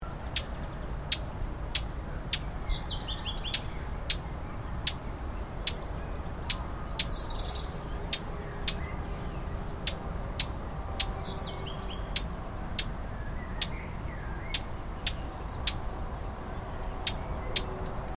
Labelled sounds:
Lesser Whitethroat (Curruca curruca)
- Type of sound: alarm call
- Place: Ofterdingen, Baden-Württemberg, Germany
- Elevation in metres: 410
- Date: 2011-07-15 21:00